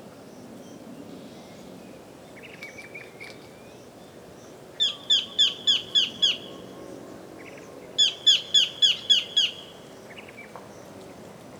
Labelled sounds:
Collared Kingfisher (Todiramphus chloris)
- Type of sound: call